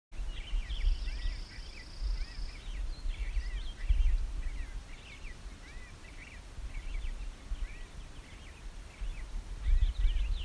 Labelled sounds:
Cassin's Finch (Haemorhous cassinii)
- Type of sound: song
- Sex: male
- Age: adult
- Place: Wenatchee, Chelan County, Washington, United States
- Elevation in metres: 1000
- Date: 2021-05-15 10:28
- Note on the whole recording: This sounds very quiet, but I was only about 10 feet from the bird when he was singing this ?subsong from a low tree branch about 3 feet off the ground. This was the vocalization he made immediately after copulation, which I witnessed. Recorded with Voice Record Pro on iPhone7, normalized to -3dB and converted to mp3. Beginning and end trimmed to remove noises by the recordist but otherwise no modifications